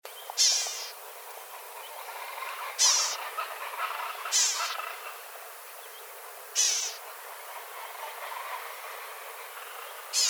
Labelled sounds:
White-lored Gnatcatcher (Polioptila albiloris)
- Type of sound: call, subsong
- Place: Guiengola ruins, NW of Tehuantepec, Oaxaca, Mexico
- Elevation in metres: 90
- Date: 2000-03-15 08:00
- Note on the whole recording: Unsolicited wheeze and musical subsong from male in dense deciduous thorn scrub